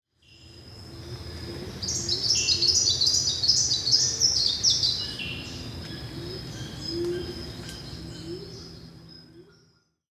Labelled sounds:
Large-billed Scrubwren (Sericornis magnirostra)
- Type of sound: song
- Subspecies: viridior
- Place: Mona Mona, Mareeba Shire, Queensland, Australia
- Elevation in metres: 460
- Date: 2023-02-08 07:00